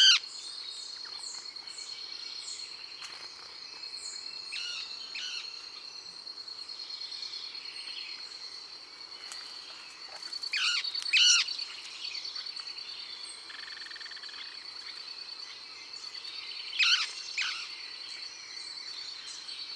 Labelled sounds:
Black-hooded Antwren (Formicivora erythronotos)